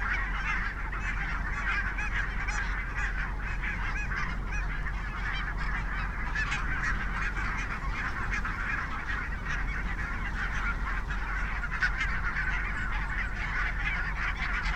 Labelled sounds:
Barnacle Goose (Branta leucopsis)